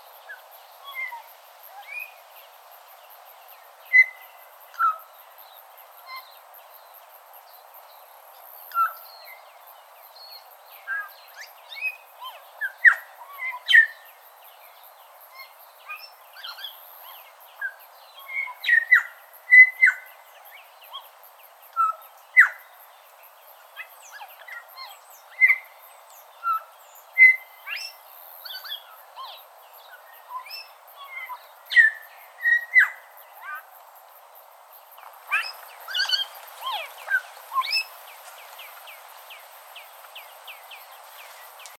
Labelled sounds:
New Zealand Bellbird (Anthornis melanura)